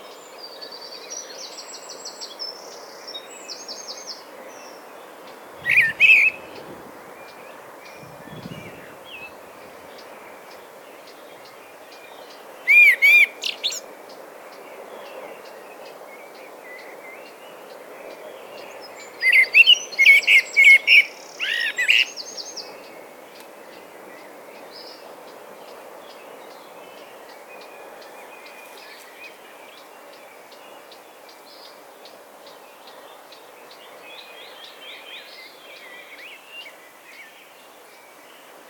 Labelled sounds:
Common Blackbird (Turdus merula)
- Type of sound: song